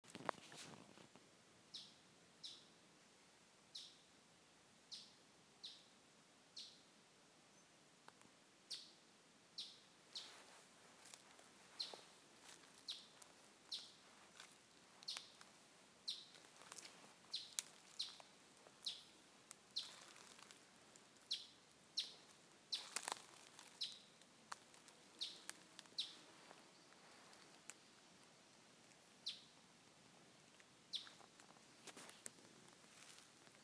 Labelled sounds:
Ruby-crowned Tanager (Tachyphonus coronatus)
- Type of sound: call
- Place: Pirapora do Bom Jesus, São Paulo, Brazil
- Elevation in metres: 700
- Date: 2018-06-16 09:00